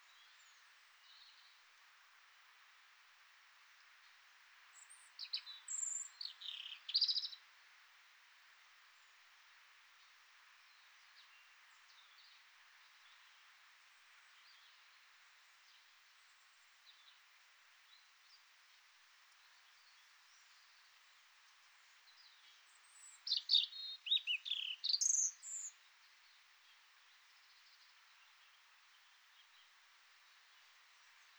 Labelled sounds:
European Robin (Erithacus rubecula)